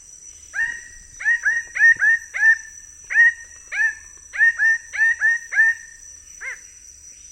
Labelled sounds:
Red Bird-of-paradise (Paradisaea rubra)
- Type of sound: song
- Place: Kota Waisai, Kabupaten Raja Ampat, Papua Barat, Indonesia
- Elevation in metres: 30
- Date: 2017-09-05 07:00